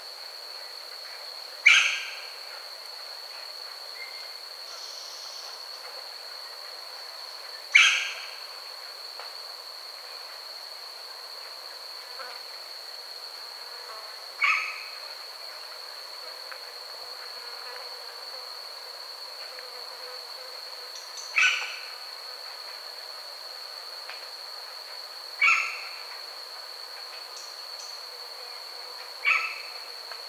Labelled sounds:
Greater Yellownape (Chrysophlegma flavinucha)